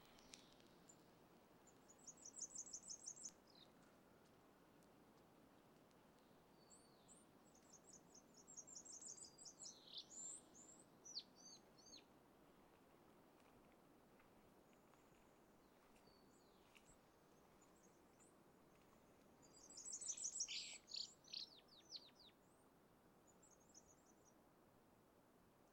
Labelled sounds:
Yellow-breasted Brushfinch (Atlapetes latinuchus)
- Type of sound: song
- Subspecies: spodionotus
- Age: adult
- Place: Parque Metropolitano Guangüiltagua (Bellavista entrance), Ecuador
- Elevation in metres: 2900
- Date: 2024-02-13 16:40
- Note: Some noise reduction applied